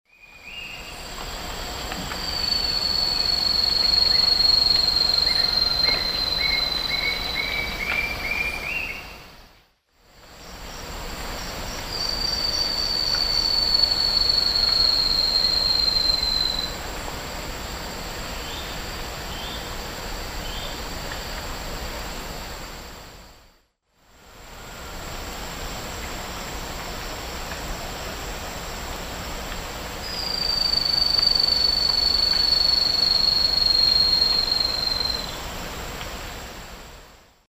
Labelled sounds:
White-chested Puffbird (Malacoptila fusca)
- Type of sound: song
- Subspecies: fusca
- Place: Napo: ‘Jatun Sacha Biological Station’ area, right bank of Río Napo, Ecuador
- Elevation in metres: 400
- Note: Moore et al. 2013: Bird Sounds of Ecuador DVD. Before and after playback